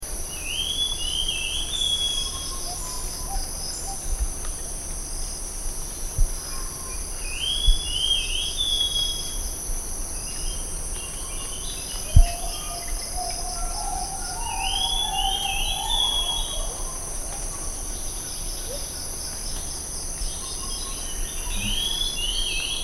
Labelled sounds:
White-chested Babbler (Pellorneum rostratum)
- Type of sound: song
- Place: Bala, Thailand
- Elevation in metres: 70
- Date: 2018-04-26 09:30